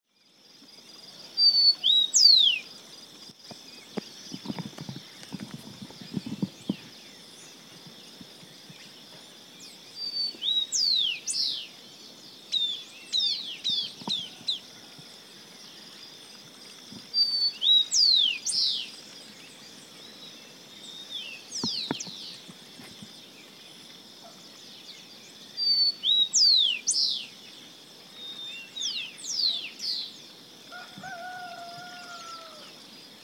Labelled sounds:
Rufous-collared Sparrow (Zonotrichia capensis)
- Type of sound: song
- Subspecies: costaricensis
- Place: El Progreso, Zumba, Zamora Chinchipe, Ecuador
- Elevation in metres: 1500
- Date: 2016-10-08 09:30